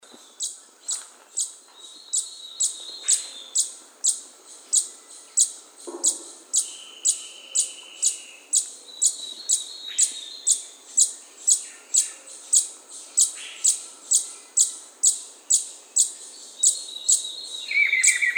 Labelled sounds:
Long-tailed Hermit (Phaethornis superciliosus)
- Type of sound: song
- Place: Foengoe Island, Coppename River, Suriname
- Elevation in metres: 60
- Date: 2011-03-07 09:50
- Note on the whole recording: Natural song from a perched bird about 2.5m up in palm-dominated understory of tall forest. Tail wagging as it sang